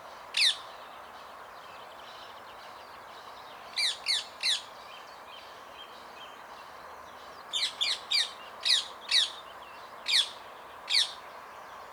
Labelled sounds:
Rose-ringed Parakeet (Psittacula krameri)